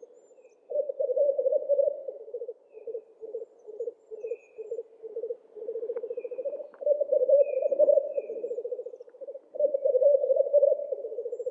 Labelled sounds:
Black Grouse (Lyrurus tetrix)
- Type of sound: display lekking